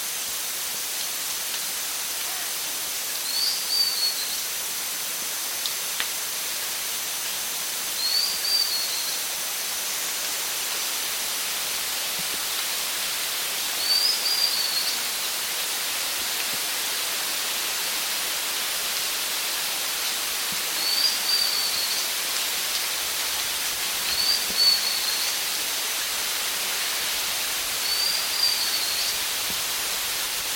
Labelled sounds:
Brown-capped Tyrannulet (Ornithion brunneicapillus)
- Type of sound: song
- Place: Pipeline Road, Panama
- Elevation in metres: 70
- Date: 2015-03-28 12:30